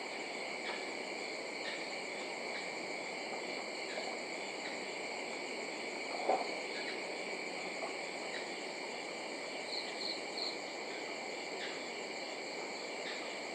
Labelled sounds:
Brown Hawk-Owl (Ninox scutulata)
- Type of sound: song